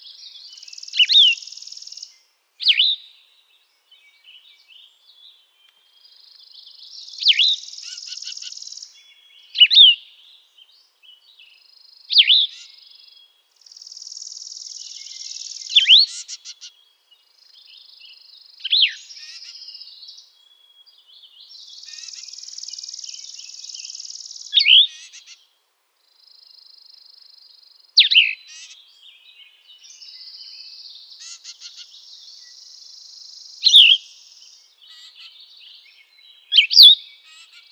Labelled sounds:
Cassin's Vireo (Vireo cassinii)